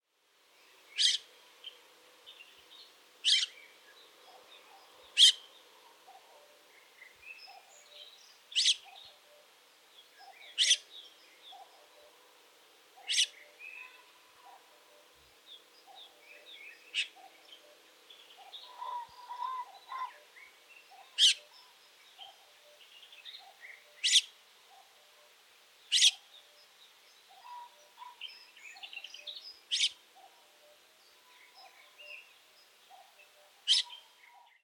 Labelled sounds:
White-cheeked Starling (Spodiopsar cineraceus)
- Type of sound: call
- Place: Muraviovka Park, Russian Federation
- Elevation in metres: 120
- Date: 2016-06-02 04:30